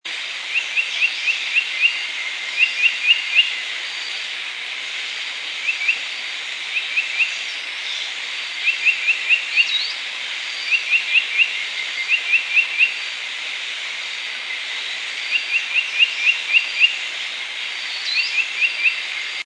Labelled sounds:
Piratic Flycatcher (Legatus leucophaius)
- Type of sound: call
- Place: Mata do Córrego da Mina, Usina São José, Igarassu, Pernambuco, Brazil
- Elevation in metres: 100
- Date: 2006-03-01 08:00
- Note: observed singing in the edge of the forest, in the canopy of the trees